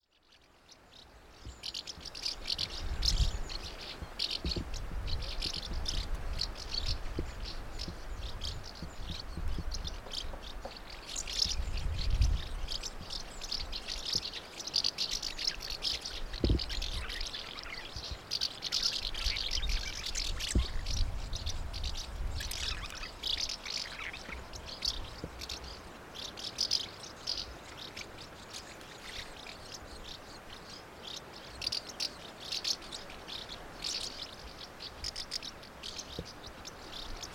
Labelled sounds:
Common House Martin (Delichon urbicum)
- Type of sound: call, flight call
- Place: Oxford Island, Lough Neagh, Co. Armagh, Northern Ireland, United Kingdom
- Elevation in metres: 10
- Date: 2020-07-06 17:30